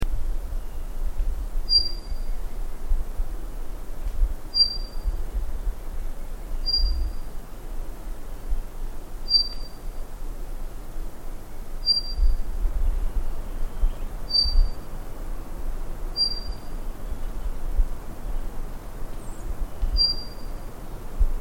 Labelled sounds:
Black-collared Jay (Cyanolyca armillata)
- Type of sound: call
- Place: La Sofia road, Sucumbios, Ecuador
- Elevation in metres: 2440
- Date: 2012-01-17 08:12